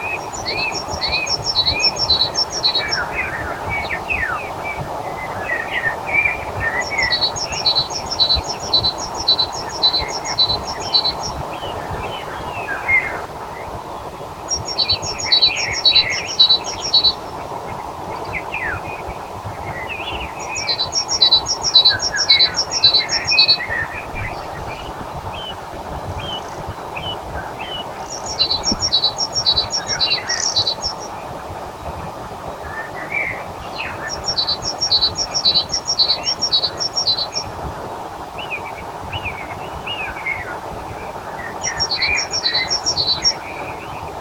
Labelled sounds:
Great Tit (Parus major)
- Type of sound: song